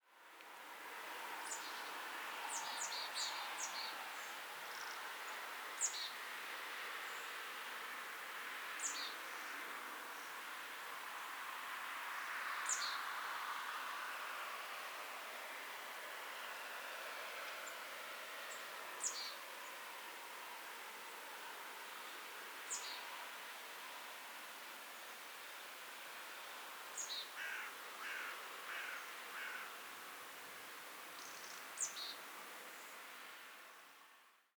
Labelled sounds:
Marsh Tit (Poecile palustris)
- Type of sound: call
- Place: Gemeinde Thüringen (near Thüringen), Bludenz District, Vorarlberg, Austria
- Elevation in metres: 700
- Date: 2021-12-30 15:30